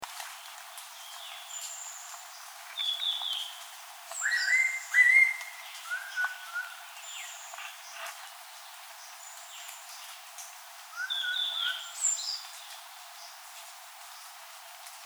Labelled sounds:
Fairy Pitta (Pitta nympha)
- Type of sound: song
- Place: Daqing Valley, Hangzhou Shi, Zhejiang Sheng, China
- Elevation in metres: 110
- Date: 2013-05-18 07:00